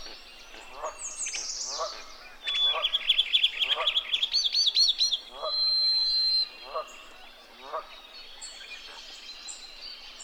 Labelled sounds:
Harris's Sparrow (Zonotrichia querula)